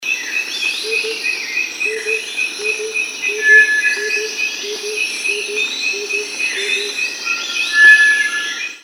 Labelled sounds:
Gilded Barbet (Capito auratus)
- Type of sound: song
- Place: Reserva Extrativista Alto Juruá. Caipora, Brazil
- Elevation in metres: 230
- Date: 1999-09-19 05:50